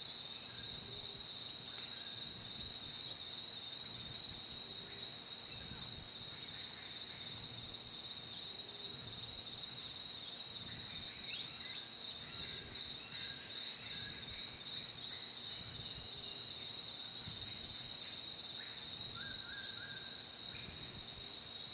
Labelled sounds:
White-tipped Sicklebill (Eutoxeres aquila)